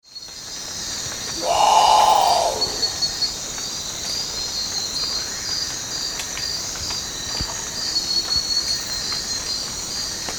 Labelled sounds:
Great Potoo (Nyctibius grandis)
- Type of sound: song
- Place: Tahuayo Research Centre, Loreto, Peru
- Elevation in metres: 100
- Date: 2011-08-03 5:19